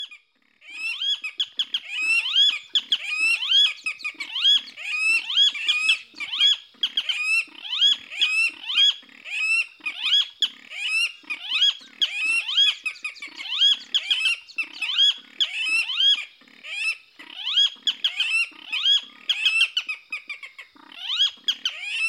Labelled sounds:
Blackish Rail (Pardirallus nigricans)
- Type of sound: song
- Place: Mbaraca, Tacuatí, San Pedro, Paraguay
- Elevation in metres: 150
- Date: 2014-09-14 06:00